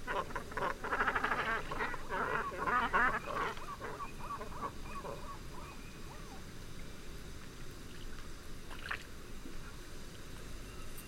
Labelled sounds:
Great Cormorant (Phalacrocorax carbo)
- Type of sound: call